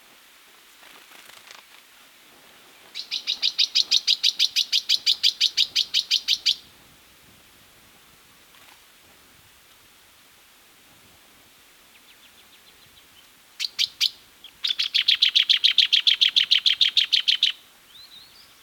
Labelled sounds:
Brown-headed Honeyeater (Melithreptus brevirostris)
- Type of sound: call
- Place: Mount Hope, Cobar Shire Council, New South Wales, Australia
- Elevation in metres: 140
- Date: 2017-09-09 08:00
- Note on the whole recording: Sequence begins with wing beats of Honeyeater which can be heard later in the recording